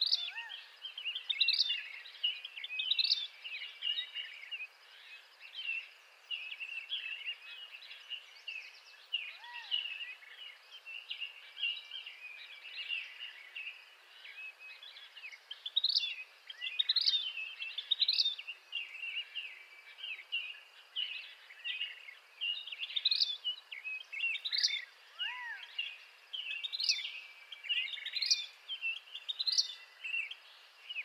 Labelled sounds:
Vermilion Flycatcher (Pyrocephalus obscurus)
- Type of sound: dawn song